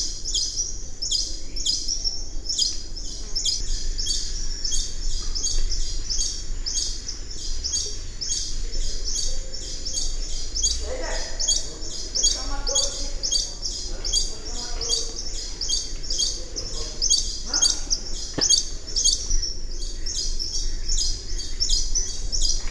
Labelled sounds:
Long-tailed Hermit (Phaethornis superciliosus)
- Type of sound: song